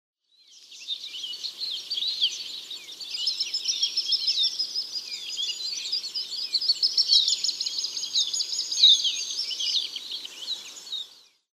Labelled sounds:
Alpine Swift (Tachymarptis melba)